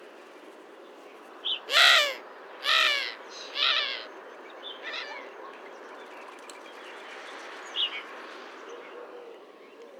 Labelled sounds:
Eurasian Collared Dove (Streptopelia decaocto)
- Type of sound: flight call
- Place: San Tin Fishponds, New Territories, Hong Kong, China
- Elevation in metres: 10
- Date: 2021-01-19 09:00
- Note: Bird coming to land in fish pond area. Normalised, 10dB NR, 12dB HP 300Hz